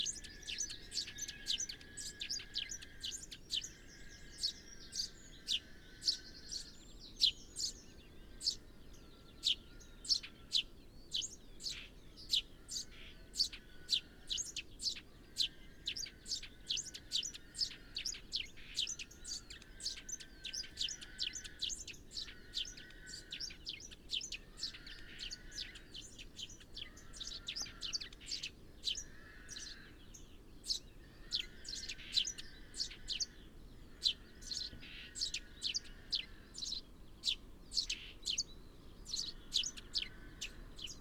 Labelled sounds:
Eurasian Tree Sparrow (Passer montanus)
- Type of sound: song
- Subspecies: montanus
- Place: Ryedale District (near Weaverthorpe), North Yorkshire, England, United Kingdom
- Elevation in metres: 110
- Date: 2020-06-04 07:12